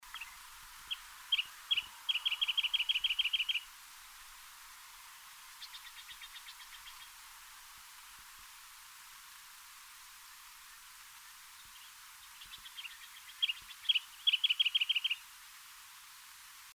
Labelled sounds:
Wrentit (Chamaea fasciata)
- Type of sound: song
- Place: Green Valley Campground, San Diego County, California, United States
- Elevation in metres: 1200
- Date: 2016-08-22 06:30